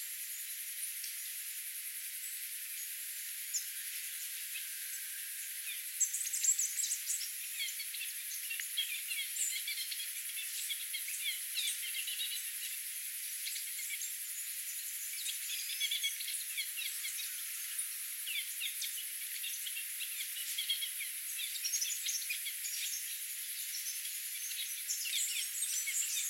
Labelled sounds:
Chestnut-breasted Chlorophonia (Chlorophonia pyrrhophrys)
- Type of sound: song